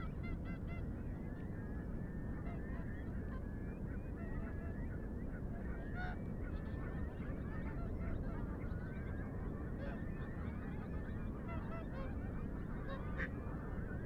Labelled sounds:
Whooper Swan (Cygnus cygnus)